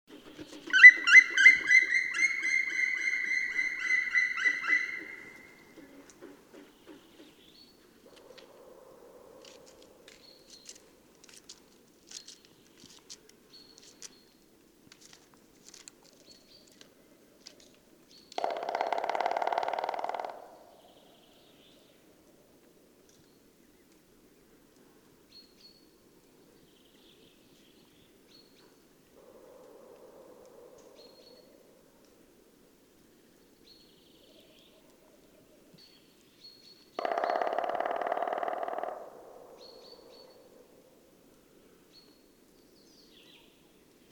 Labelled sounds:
Black Woodpecker (Dryocopus martius)
- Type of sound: call, drumming, call and drumming
- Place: Tivedens National Park, Västergötland, Sweden
- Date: 2012-04-08 08:21